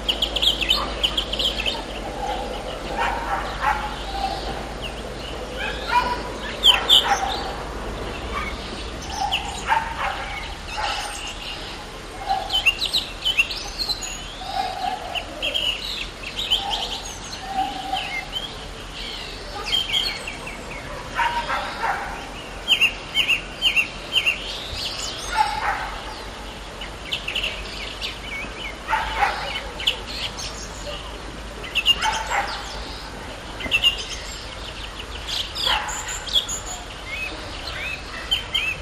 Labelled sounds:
Song Thrush (Turdus philomelos)
- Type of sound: song